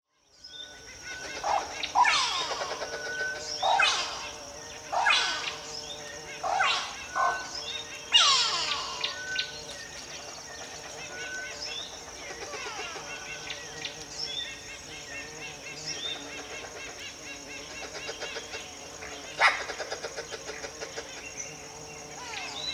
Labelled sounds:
Grey Go-away-bird (Crinifer concolor)
- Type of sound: call
- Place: Kafue National Park, Zambia
- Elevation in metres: 1100
- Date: 2023-08-25 07:30